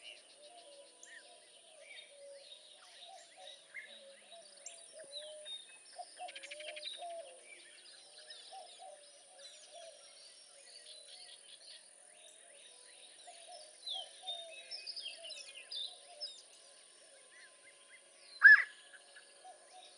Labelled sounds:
Elegant Quail (Callipepla douglasii)